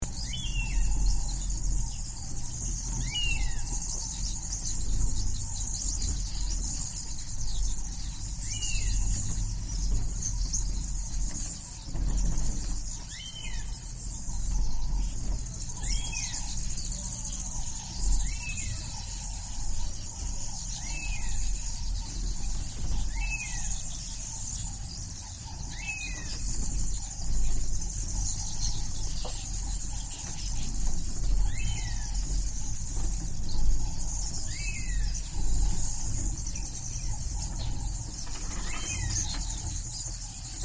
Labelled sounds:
African Harrier-Hawk (Polyboroides typus)
- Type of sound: call
- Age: juvenile
- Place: South Luangwa National Park Lodge, Zambia
- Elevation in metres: 520
- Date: 2007-05-02 08:45
- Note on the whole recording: Egyptian Slit-faced Bats calling from hollow in large Baobab tree compete with Hawk